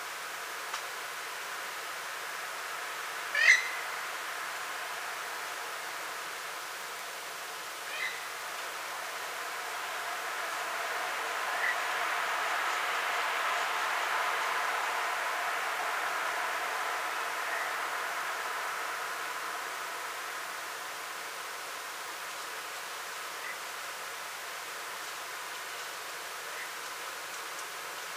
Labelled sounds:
Western Swamphen (Porphyrio porphyrio)
- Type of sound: nocturnal flight call